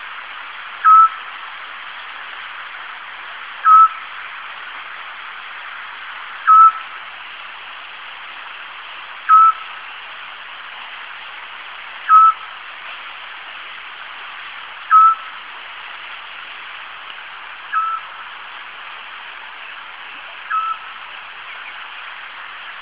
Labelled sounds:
Eurasian Scops Owl (Otus scops)
- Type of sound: song